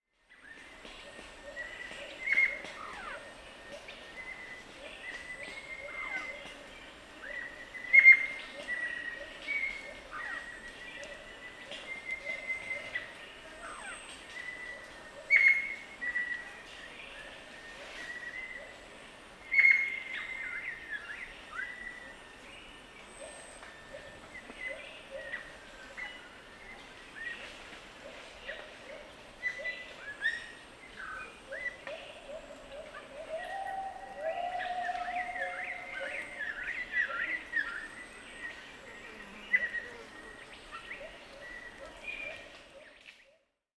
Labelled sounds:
Lesser Necklaced Laughingthrush (Garrulax monileger)
- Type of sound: call, song
- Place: KM 16-18, Kaengkrachan NP, Thailand
- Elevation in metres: 380
- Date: 2014-12-07 08:00
- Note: A variety of soft calls with some subsong towards the end of the cut